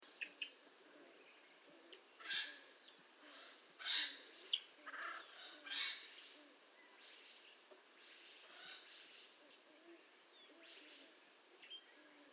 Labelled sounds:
Hermit Thrush (Catharus guttatus)
- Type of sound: call
- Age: adult
- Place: Portal, Arizona, United States
- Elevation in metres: 1400
- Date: 2020-10-25 06:11
- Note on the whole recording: dawn calling by at least a couple of birds (guttatus group); interval shortened at 1:10 (brief, louder)